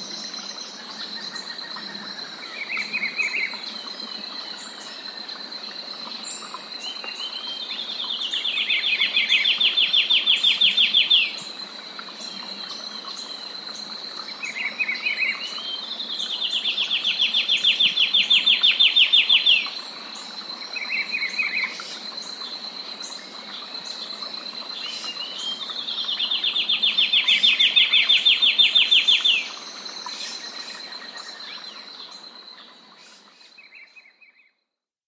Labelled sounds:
Riverbank Warbler (Myiothlypis rivularis)
- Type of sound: song